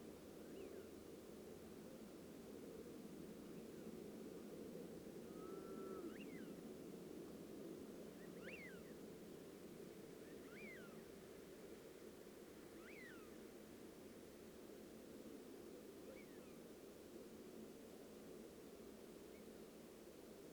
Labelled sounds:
Eurasian Wigeon (Mareca penelope)
- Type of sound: flight call, nocturnal flight call
- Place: Vion, Sarthe, Pays de la Loire, France
- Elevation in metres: 40
- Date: 2020-11-05 01:07
- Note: No idea!